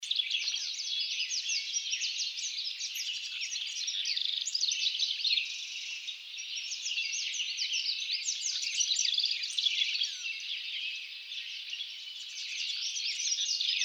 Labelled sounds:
Red-faced Warbler (Cardellina rubrifrons)
- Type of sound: dawn song
- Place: Twilight Campground, Pinaleno Mountains, Graham County, Arizona, United States
- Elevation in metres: 2300
- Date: 2016-05-20 05:01
- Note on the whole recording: poor recording, the bird way in back behind various loud birds; Individual No 1 recorded today, 1st recording of it